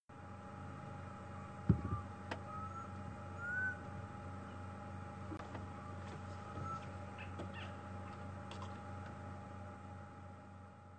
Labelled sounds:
Black Cuckoo (Cuculus clamosus)
- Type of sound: call
- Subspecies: clamosus
- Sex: male
- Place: Sabi Sand Game Reserve (near Kruger Park), Mpumalanga, South Africa
- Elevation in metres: 380
- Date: 2015-02-10